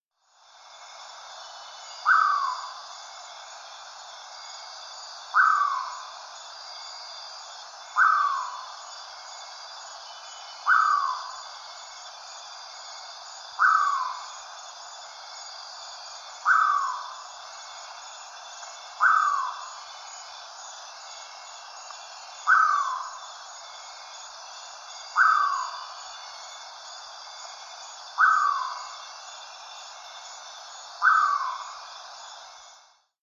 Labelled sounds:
Ocellated Poorwill (Nyctiphrynus ocellatus)
- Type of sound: song